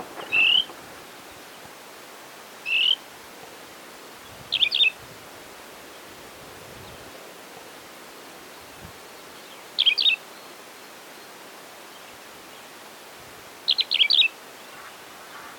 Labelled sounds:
Eastern Clapper Lark (Mirafra fasciolata)
- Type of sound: call
- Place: Walter Sisulu Local Municipality, Drakensberg District, Eastern Cape, South Africa
- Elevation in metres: 1400
- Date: 2019-11-22 05:30